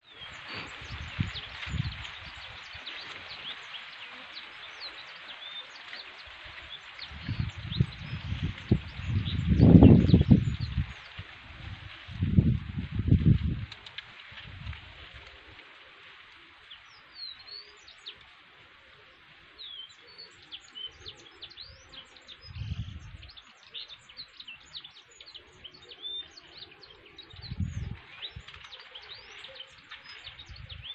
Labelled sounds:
Southern Citril (Crithagra hyposticta)
- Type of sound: song
- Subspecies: hyposticta
- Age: adult
- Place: Rongai, Rombo, Kilimanjaro Region, Tanzania
- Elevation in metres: 2000
- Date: 2021-03-07 10:34
- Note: bird was so close to the kenyan border